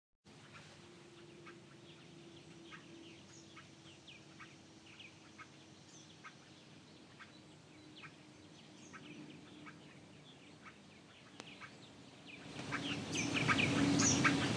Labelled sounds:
Grey Catbird (Dumetella carolinensis)
- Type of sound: call
- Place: Magee Marsh boardwalk (west end), United States
- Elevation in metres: 180
- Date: 2015-07-19 12:00